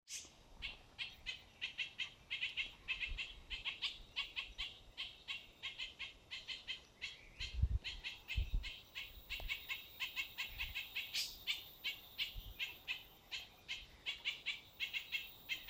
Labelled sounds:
Puff-throated Bulbul (Alophoixus pallidus)
- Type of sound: call, song
- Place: Khao Yai National Park, Nakhon Ratchasima, Thailand
- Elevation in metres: 750
- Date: 2017-07-22 05:58